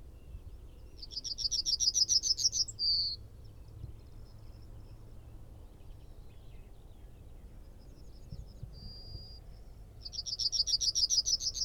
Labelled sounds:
Yellowhammer (Emberiza citrinella)
- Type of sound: song